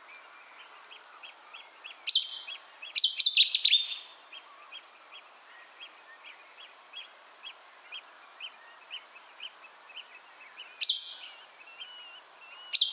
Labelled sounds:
Cetti's Warbler (Cettia cetti)
- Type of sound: song